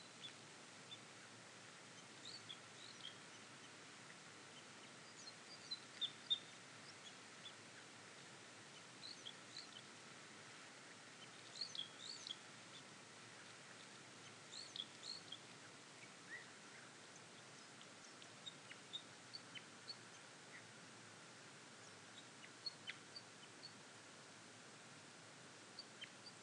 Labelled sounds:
Parrot Crossbill (Loxia pytyopsittacus)
- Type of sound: song